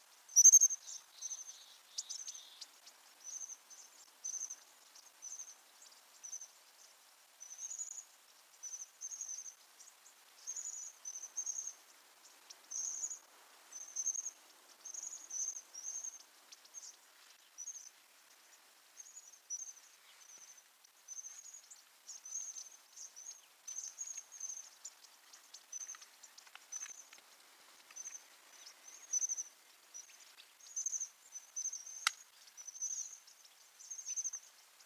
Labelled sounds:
American Bushtit (Psaltriparus minimus)
- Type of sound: call